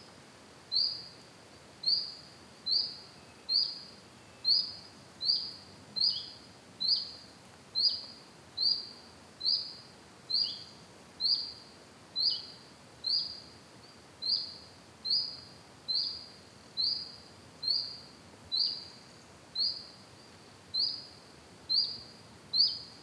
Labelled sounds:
Common Chiffchaff (Phylloscopus collybita)
- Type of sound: call